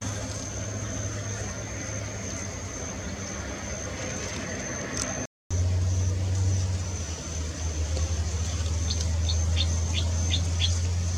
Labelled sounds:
African Reed Warbler (Acrocephalus baeticatus)
- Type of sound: song
- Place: Jijel Province, Algeria
- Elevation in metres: 10
- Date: 2018-06-02 17:01